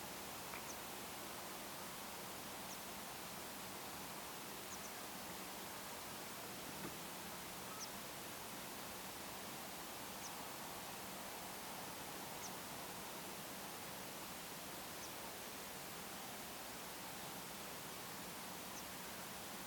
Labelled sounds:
Grey Wagtail (Motacilla cinerea)
- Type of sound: call
- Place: Kalmthout, Antwerpen, Vlaanderen, Belgium
- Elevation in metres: 20
- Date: 2018-11-04 00:00
- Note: Flying over, not sure about identity